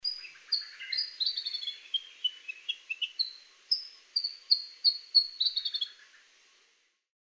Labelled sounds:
Olive Sunbird (Cyanomitra olivacea)
- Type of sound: song
- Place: Mad Man's crossing, Jimbe drainage, North-western province, Zambia
- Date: 2019-09-23 06:00